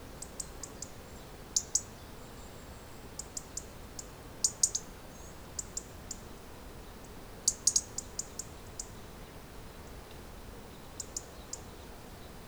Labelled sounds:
European Robin (Erithacus rubecula)
- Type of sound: call